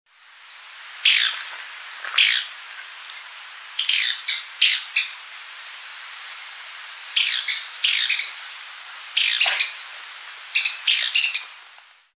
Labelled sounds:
Rufous-crowned Tody-Flycatcher (Poecilotriccus ruficeps)
- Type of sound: call
- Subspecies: rufigenis
- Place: Pichincha: Mindo area, Ecuador
- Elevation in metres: 1700